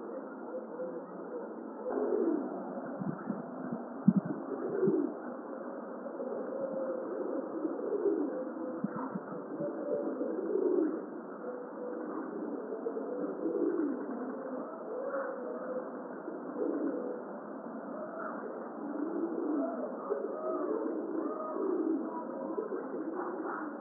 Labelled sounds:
Rock Dove (Columba livia)
- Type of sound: song